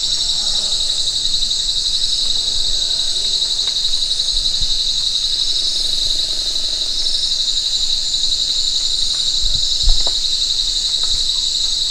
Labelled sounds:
Green-backed Trogon (Trogon viridis)
- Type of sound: song